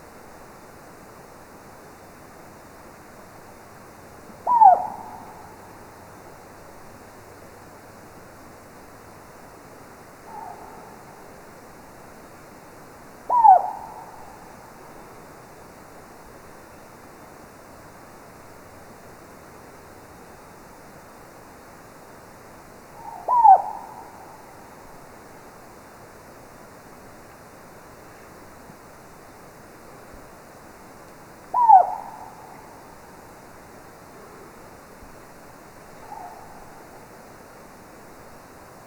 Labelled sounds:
Collared Scops Owl (Otus lettia)
- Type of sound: song